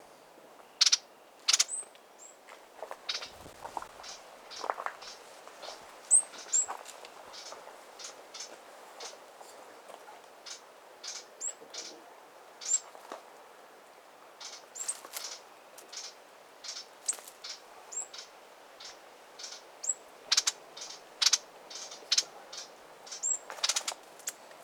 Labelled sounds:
Peruvian Wren (Cinnycerthia peruana)
- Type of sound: call
- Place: Carpish Tunnel track, Huanuco, Peru
- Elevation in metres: 2700
- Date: 2020-08-27 16:15